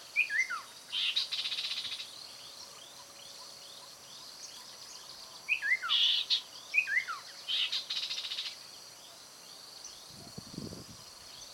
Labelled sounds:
Chestnut-capped Babbler (Timalia pileata)